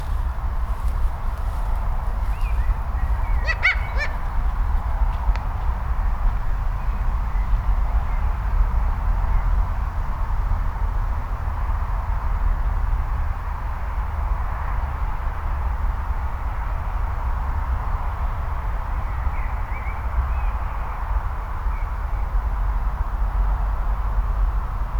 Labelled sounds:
Eurasian Eagle-Owl (Bubo bubo)
- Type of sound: alarm call
- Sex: female
- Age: adult
- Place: protected species, Sweden
- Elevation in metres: 30
- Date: 2022-05-24 21:15